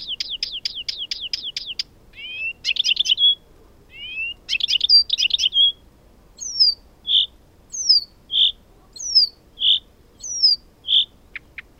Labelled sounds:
Blyth's Reed Warbler (Acrocephalus dumetorum)
- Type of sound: song